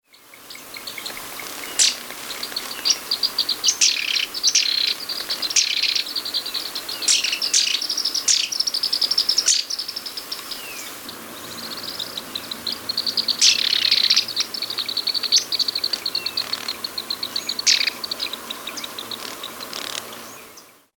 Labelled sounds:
Tufted Tit-Tyrant (Anairetes parulus)
- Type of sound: call
- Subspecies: aequatorialis
- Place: Pichincha: 2 km E of Calacalí, Ecuador
- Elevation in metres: 2900